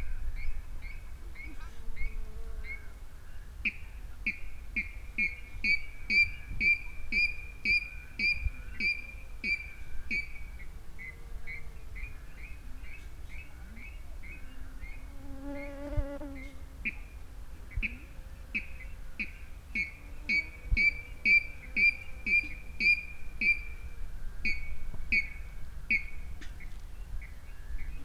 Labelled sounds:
Brown-cheeked Rail (Rallus indicus)
- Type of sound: song